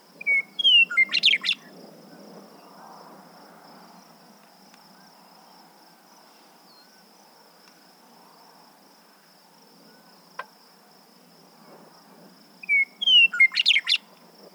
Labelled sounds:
Western Meadowlark (Sturnella neglecta)
- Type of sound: song